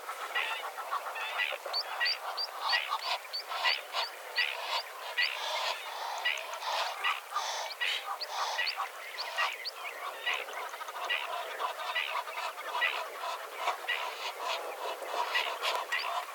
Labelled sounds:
Black-winged Stilt (Himantopus himantopus)
- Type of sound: call, flight call
- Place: Babati, Arusha Region, Tanzania
- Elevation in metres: 950
- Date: 2018-06-09 10:30